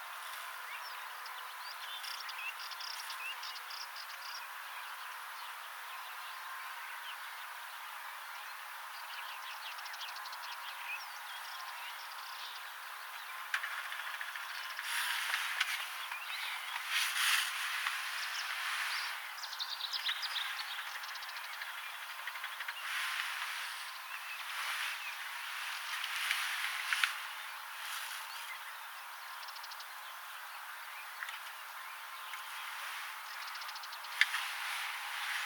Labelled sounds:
Cetti's Warbler (Cettia cetti)
- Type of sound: song